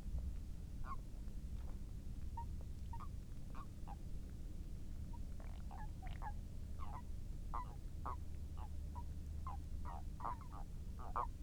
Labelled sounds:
Common Toad (Bufo bufo)
- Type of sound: advertisement call